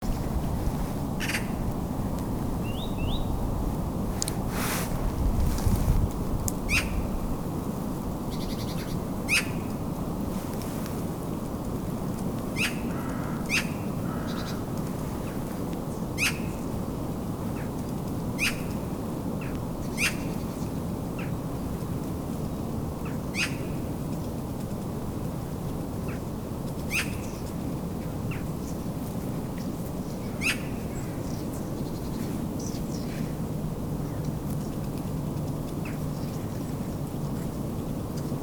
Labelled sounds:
Eurasian Magpie (Pica pica)
- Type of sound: call
- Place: Cheboksary, gorod Cheboksary, Chuvashskaya Respublika, Russian Federation
- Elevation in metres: 70
- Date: 2014-02-27 12:30
- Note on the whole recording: attention to the squirrel